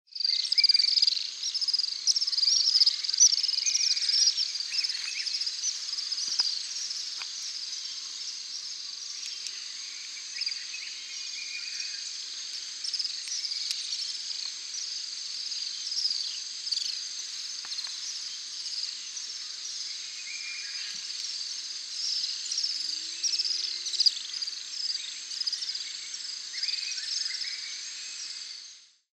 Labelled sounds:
Little Swift (Apus affinis)
- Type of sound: call
- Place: Amani nature reserve, Tanga, Tanzania
- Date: 2019-11-05 17:30
- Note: Calls of a large group swirling high in the sky